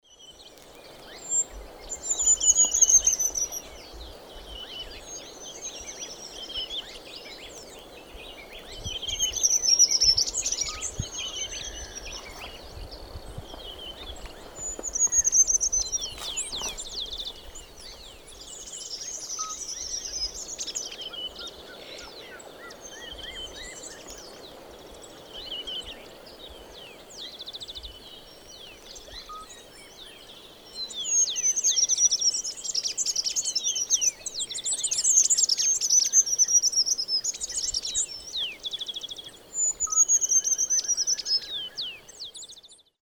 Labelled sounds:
Bluish Flowerpiercer (Diglossa caerulescens)
- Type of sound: excited songs
- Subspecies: media
- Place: Napo: 'Cabañas San Isidro', 1-2 km SW Cosanga, Ecuador
- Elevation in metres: 2050